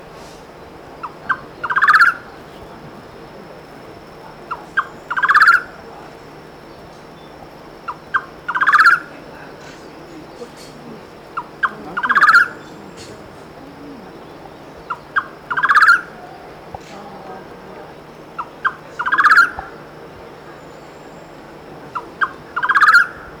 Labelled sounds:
Golden-naped Barbet (Psilopogon pulcherrimus)
- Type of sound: call, song
- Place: Kinabalu Park Hotel, Kinabalu Park, Ranau, Sabah, Malaysia
- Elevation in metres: 1600
- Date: 2018-07-31 08:00